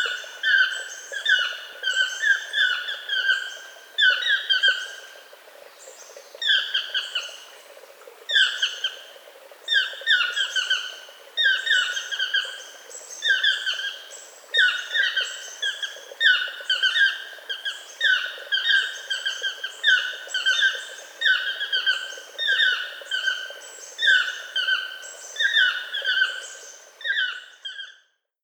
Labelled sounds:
Yellow-throated Toucan (Ramphastos ambiguus)
- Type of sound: song